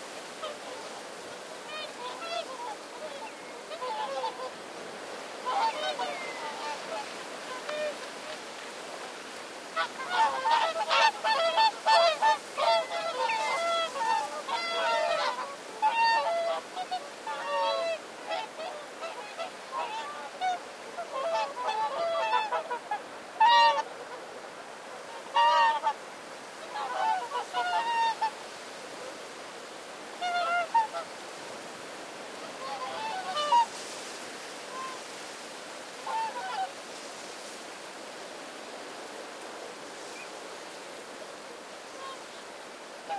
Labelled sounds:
Whooper Swan (Cygnus cygnus)
- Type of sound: call